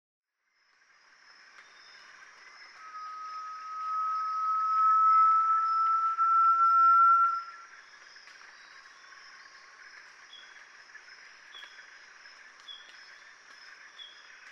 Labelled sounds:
Black-crowned Pitta (Erythropitta ussheri)
- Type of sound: song
- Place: Deremakot forest reserve, Sabah, Borneo, Malaysia
- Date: 2017-02-08 08:00